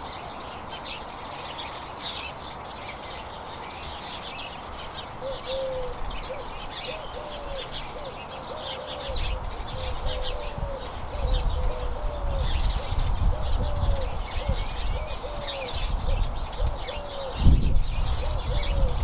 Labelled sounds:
House Sparrow (Passer domesticus)
- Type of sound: call